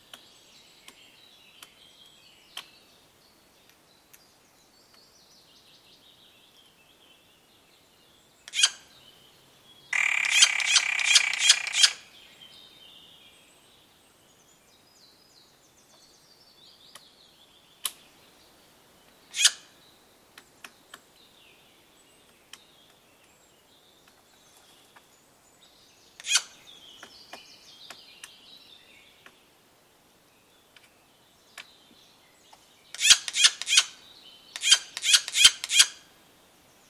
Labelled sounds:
Spotted Nutcracker (Nucifraga caryocatactes)
- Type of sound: call